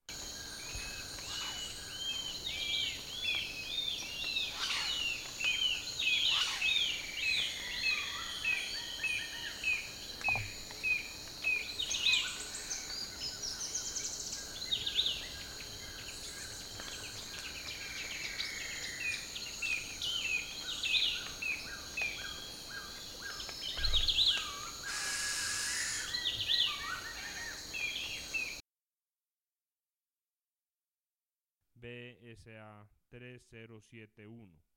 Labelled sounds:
Scaly-breasted Woodpecker (Celeus grammicus)
- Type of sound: song
- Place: Caquetá, Solano, PNN Chiribiquete, Cuñaré, Colombia
- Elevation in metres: 350
- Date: 2000-01-11